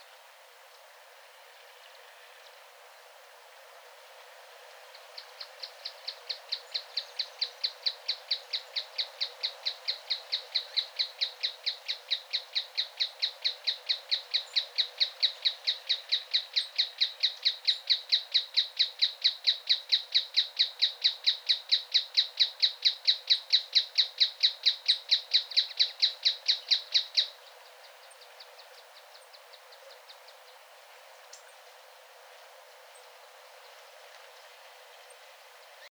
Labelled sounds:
Mouse-colored Tapaculo (Scytalopus speluncae)
- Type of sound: song